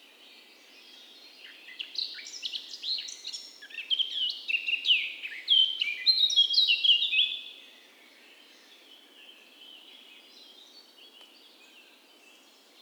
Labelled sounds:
Eurasian Blackcap (Sylvia atricapilla)